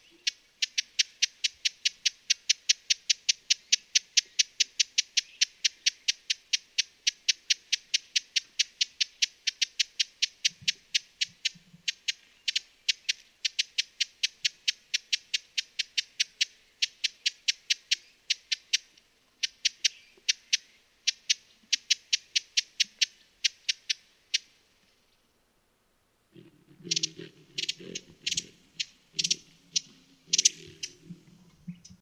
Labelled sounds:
Broad-billed Hummingbird (Cynanthus latirostris)
- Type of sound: call